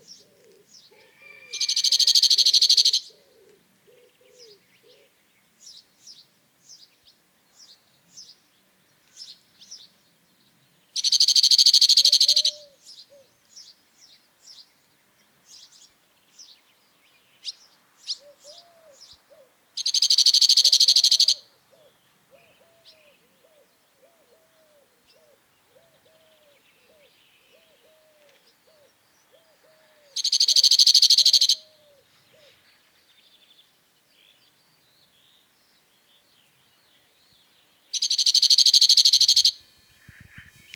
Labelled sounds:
Cirl Bunting (Emberiza cirlus)